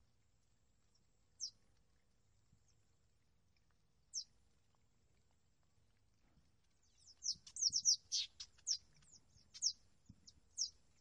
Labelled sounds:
Black-headed Weaver (Ploceus melanocephalus)